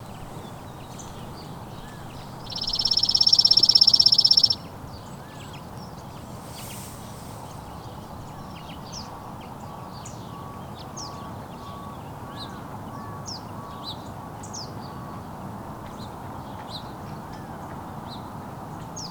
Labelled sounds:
Chipping Sparrow (Spizella passerina)
- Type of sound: song
- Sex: male
- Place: Fort Lowell Park Orchard, Tucson, Pima County, Arizona, United States
- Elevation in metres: 750
- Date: 2022-04-07 07:30
- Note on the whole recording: Singing from outer branches of mesquite trees. Surprised to hear a CHSP singing here. I don't know that they nest here, so this one my be tuning up. However, it (he?) was moving around from tree to tree in the far east corner as if describing a territory. Recording trimmed, lightly HP filtered and normalized with OceanWave